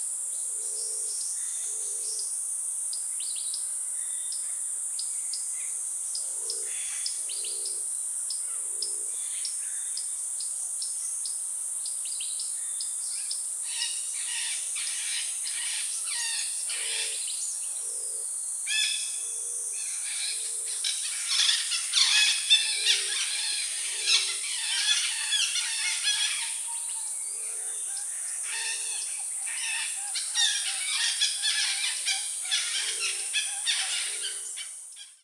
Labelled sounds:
Long-tailed Parakeet (Psittacula longicauda)